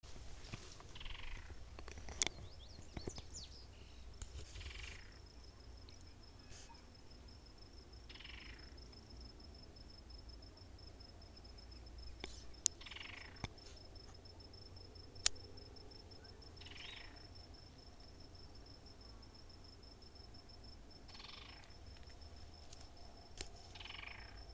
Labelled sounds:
Slaty Spinetail (Synallaxis brachyura)
- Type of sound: song
- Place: Libano, Tolima, Colombia
- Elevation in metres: 1800
- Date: 2013-10-29 08:30